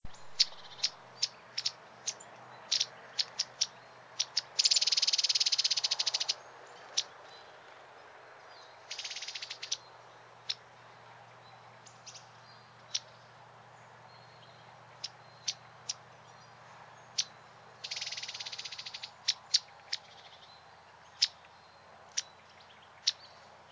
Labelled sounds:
Cetti's Warbler (Cettia cetti)
- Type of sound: call
- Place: Martuni, Gegharkunik, Armenia
- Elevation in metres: 1900
- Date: 2015-08-22 06:30